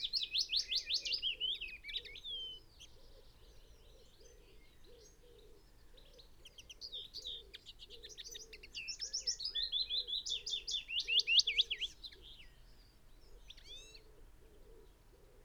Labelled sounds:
Willow Warbler (Phylloscopus trochilus)
- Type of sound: song